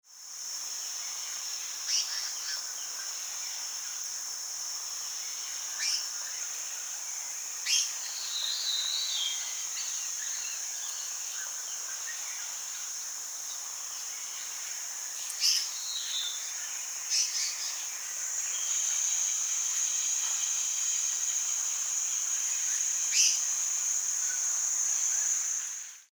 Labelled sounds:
Red-bellied Paradise Flycatcher (Terpsiphone rufiventer)
- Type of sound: call
- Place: Sempaya, Semuliki National Park, Bundibugyo, Western Region, Uganda
- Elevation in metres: 700
- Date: 2015-03-08 08:36
- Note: One agitated individual changing perch frequently. Habitat: secondary evergreen forest